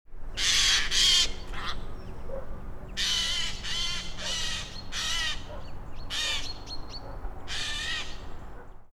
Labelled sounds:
Eurasian Jay (Garrulus glandarius)
- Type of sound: Call
- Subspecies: rufitergum